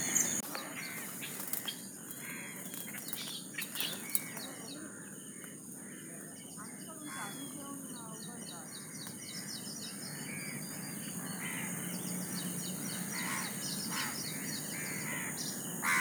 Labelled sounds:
Clamorous Reed Warbler (Acrocephalus stentoreus)
- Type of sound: song